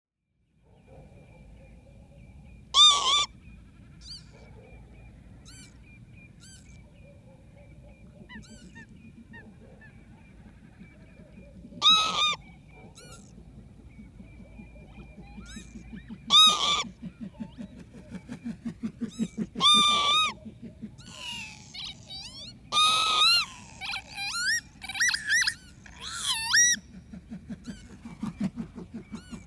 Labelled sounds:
Northern Lapwing (Vanellus vanellus)
- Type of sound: flight call, song
- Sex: female, male
- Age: adult, juvenile
- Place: Masovian Voivodeship, Poland
- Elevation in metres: 110
- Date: 2020-04-23 05:00